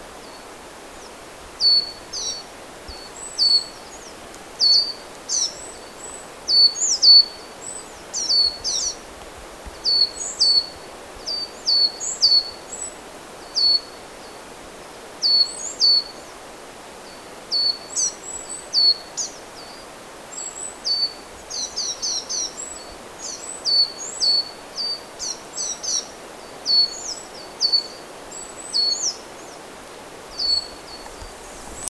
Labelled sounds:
Coal Tit (Periparus ater)
- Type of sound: call